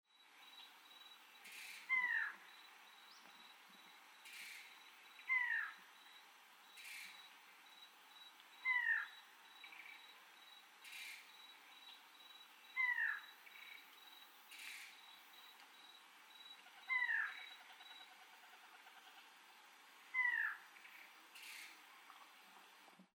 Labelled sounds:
Plain-winged Antshrike (Thamnophilus schistaceus)
- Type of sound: call
- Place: ARCC, Madre de Dios, Peru
- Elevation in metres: 240
- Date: 2013-03-03 09:54